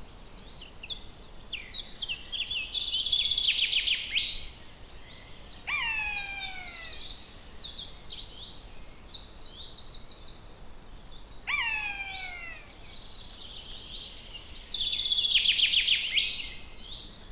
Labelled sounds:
Common Buzzard (Buteo buteo)
- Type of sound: call